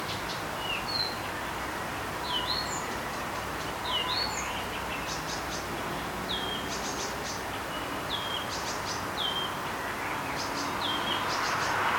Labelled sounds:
Blyth's Reed Warbler (Acrocephalus dumetorum)
- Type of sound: song
- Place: Stockholm, Stockholm Municipality, Stockholms län, Sweden
- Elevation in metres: 40
- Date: 2021-06-02 18:31
- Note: In dense vegetation but in very urban area in the middle of Stockholm! Singing from low position in bushes and not revealing itself